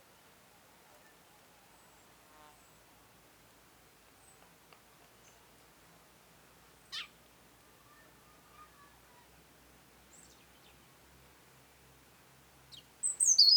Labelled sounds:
European Robin (Erithacus rubecula)